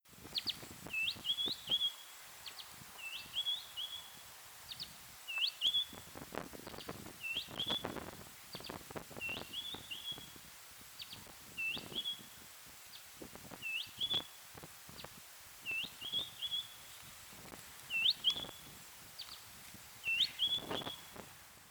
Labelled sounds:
White-browed Scrub Robin (Cercotrichas leucophrys)
- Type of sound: song
- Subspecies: leucoptera
- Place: Near Hundulli, Woqooyi Galbeed, Somaliland, Somalia
- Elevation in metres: 1300
- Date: 2014-04-04 17:30
- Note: "White-winged Scrub-Robin" sometimes treated as separate species. Wind noise partially filtered out. Coordinates approximate